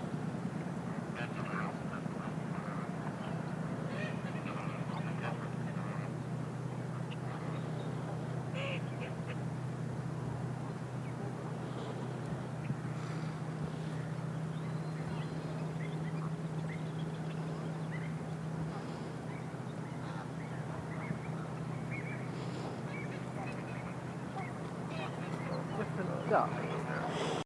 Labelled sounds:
American Flamingo (Phoenicopterus ruber)
- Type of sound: call